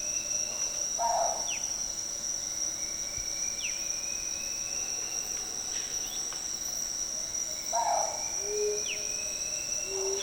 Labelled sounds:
Philippine Frogmouth (Batrachostomus septimus)
- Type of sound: call